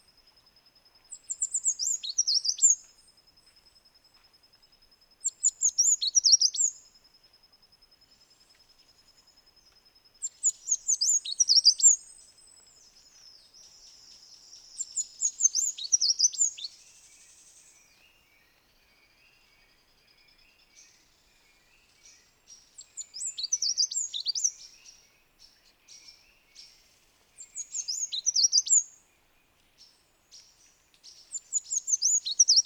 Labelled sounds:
Choco Vireo (Vireo masteri)
- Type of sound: song